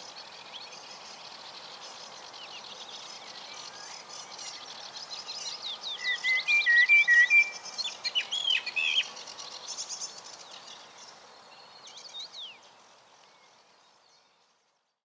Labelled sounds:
Common Blackbird (Turdus merula)
- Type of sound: song